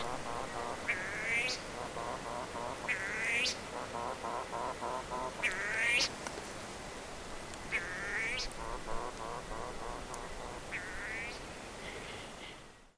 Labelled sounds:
New Guinea Woodcock (Scolopax rosenbergii)
- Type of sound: song
- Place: Upper Ibele trail, Lake Habbema, West Papua, Indonesia
- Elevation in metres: 3300
- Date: 2017-10-17 18:00
- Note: roding bird